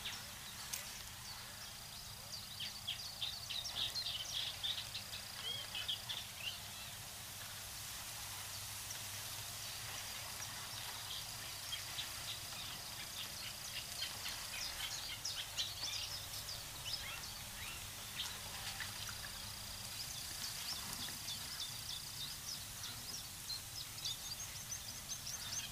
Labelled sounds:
African Reed Warbler (Acrocephalus baeticatus)
- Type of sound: song